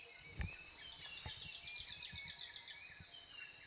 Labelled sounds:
Arctic Warbler (Phylloscopus borealis)
- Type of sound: song
- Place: Padang Terap District (near Kuala Nerang), Kedah, Malaysia
- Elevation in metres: 140
- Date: 2023-04-02 08:30